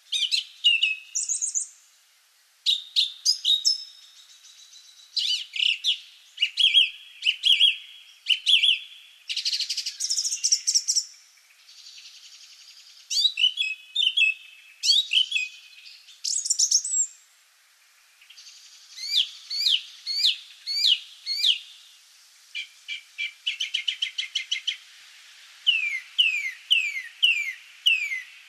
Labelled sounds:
Song Thrush (Turdus philomelos)
- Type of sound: song